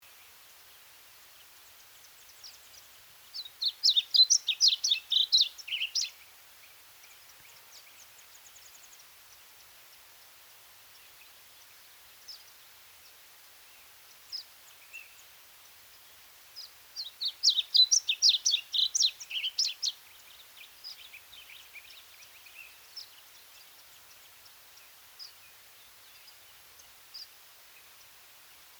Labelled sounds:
Varied Bunting (Passerina versicolor)
- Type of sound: song
- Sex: male
- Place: Proctor Rd, Pima County, Arizona, United States
- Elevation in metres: 1300
- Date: 2019-07-21 05:30
- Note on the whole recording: About 20m away in mesquite woodland